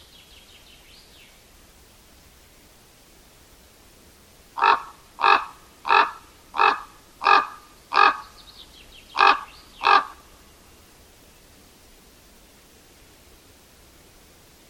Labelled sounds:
Northern Raven (Corvus corax)
- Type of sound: call